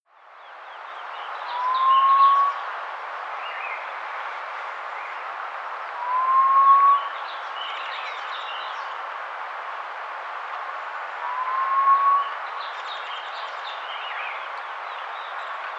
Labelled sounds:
Hill Partridge (Arborophila torqueola)
- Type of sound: song
- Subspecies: torqueola
- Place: Kakani, Sindhupalchok, Bagmati Province, Nepal
- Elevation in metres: 2000
- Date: 2023-03-30 15:34